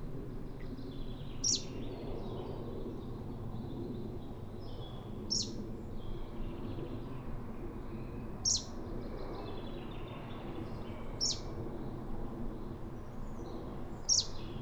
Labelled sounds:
Greenish Warbler (Phylloscopus trochiloides)
- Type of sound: call, song
- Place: Arrondissement de Verviers (near Waimes), Liège, Wallonia, Belgium
- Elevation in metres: 700
- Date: 2023-06-10 10:00